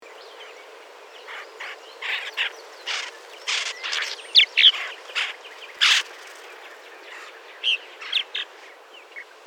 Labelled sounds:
Purple Martin (Progne subis)
- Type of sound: call
- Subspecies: subis
- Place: Headquarters, White River NWR, Arkansas Co., Arkansas, United States
- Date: 2009-04-27 10:00
- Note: female calls from two birds squabling over a nest box